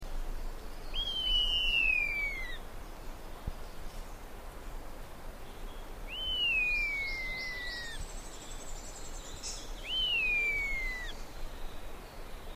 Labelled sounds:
Tufted Antshrike (Mackenziaena severa)
- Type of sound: call
- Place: Rio Tigre, Guatambu, Santa Catarina, Brazil
- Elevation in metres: 290
- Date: 2008-09-26